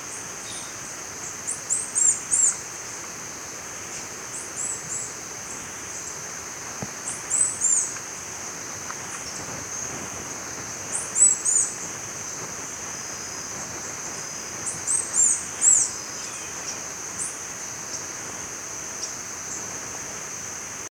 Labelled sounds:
Glistening-green Tanager (Chlorochrysa phoenicotis)
- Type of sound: call